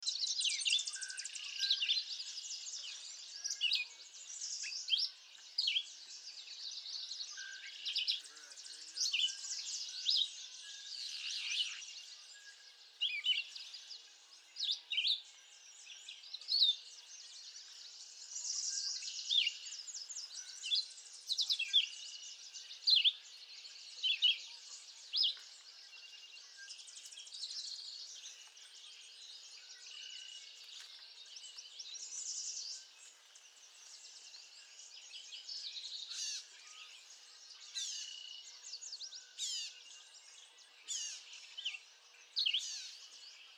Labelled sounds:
Red-eyed Vireo (Vireo olivaceus)
- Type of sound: song
- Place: Magee Marsh - boardwalk, Lucas County, Ohio, United States
- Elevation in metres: 170
- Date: 2023-05-16 07:44